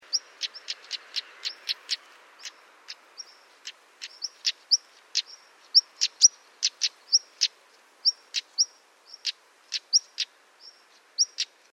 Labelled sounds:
European Stonechat (Saxicola rubicola)
- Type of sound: call
- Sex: female
- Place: Plans de la Vinya nova, Collbató, Catalunya, Spain
- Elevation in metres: 440
- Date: 2014-05-16 14:51
- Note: Perched. In background a male